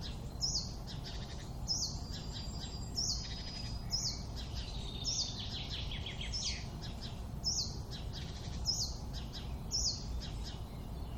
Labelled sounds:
Blyth's Reed Warbler (Acrocephalus dumetorum)